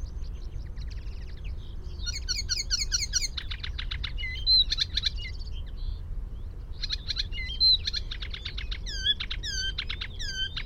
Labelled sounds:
Icterine Warbler (Hippolais icterina)
- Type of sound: song